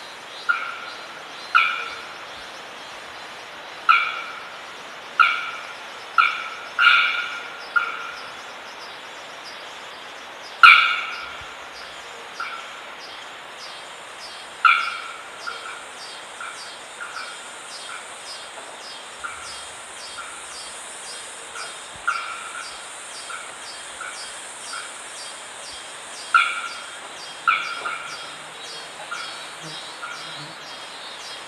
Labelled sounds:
Bearded Bellbird (Procnias averano)